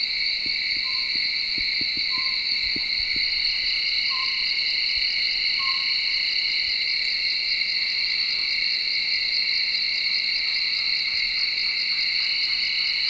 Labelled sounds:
Northern Pygmy Owl (Glaucidium californicum)
- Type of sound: call
- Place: Big Santa Anita Canyon, San Gabriel Mountains, Los Angeles County, California, United States
- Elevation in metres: 600
- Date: 2018-10-12 18:42
- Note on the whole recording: Rapid toots recorded at a range of a few tens of meters deep in a canyon with white alder, coast live oak, canyon live oak, bigcone Douglas-fir, California sycamore, and bigleaf maple. "Barks" from a western screech owl are also audible. Noise from loud insects is also audible. Equipment: Sony PCM-M10 recorder and a Sennheiser ME67 microphone. Edits: trimmed and normalized to -3 dB